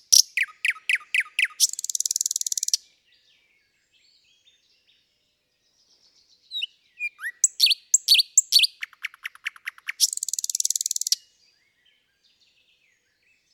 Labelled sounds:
Thrush Nightingale (Luscinia luscinia)
- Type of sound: song